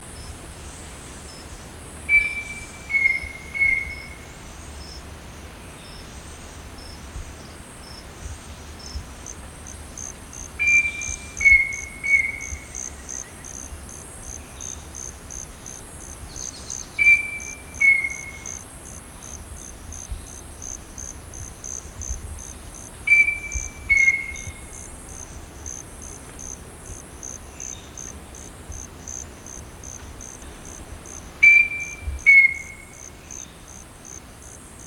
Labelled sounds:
Black-faced Antthrush (Formicarius analis)
- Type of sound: song
- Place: La Selva CR, Heredia, Costa Rica
- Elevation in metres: 0
- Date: 1992-12-25
- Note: ID certainty 100%. (Archiv. tape 33 side A track 29 seq. A)